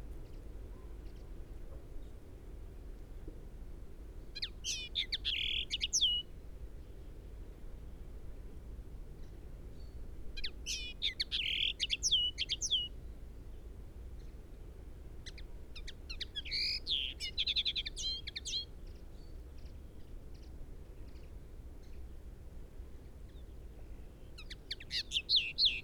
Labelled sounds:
Common Linnet (Linaria cannabina)
- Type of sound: song